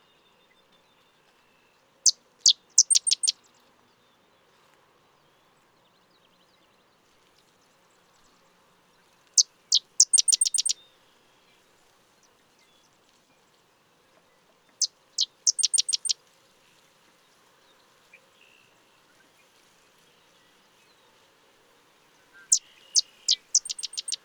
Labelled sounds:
Sedge Wren (Cistothorus stellaris)